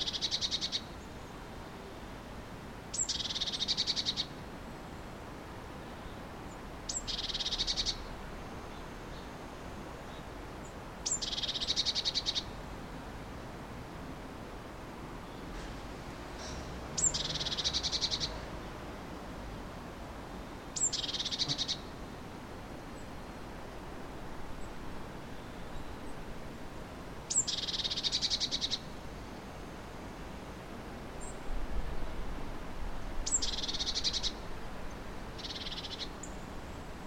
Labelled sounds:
Eurasian Blue Tit (Cyanistes caeruleus)
- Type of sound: call